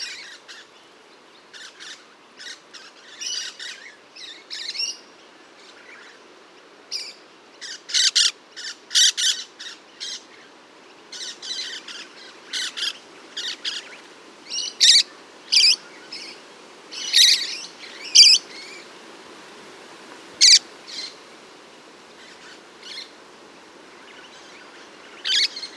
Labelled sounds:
Musk Lorikeet (Glossopsitta concinna)
- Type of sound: call